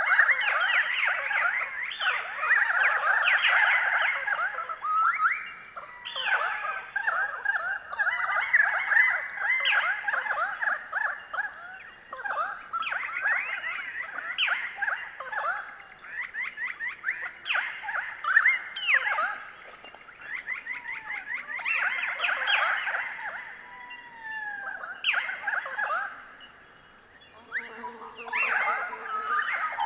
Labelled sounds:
Pied Currawong (Strepera graculina)
- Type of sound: song